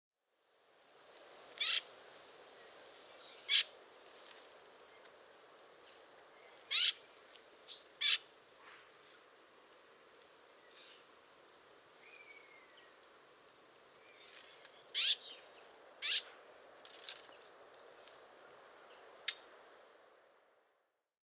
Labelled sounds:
Eurasian Blackcap (Sylvia atricapilla)
- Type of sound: call
- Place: Priorat (near Siurana), Tarragona, Catalunya, Spain
- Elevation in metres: 750
- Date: 2020-01-12 10:00
- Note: Brambling-like call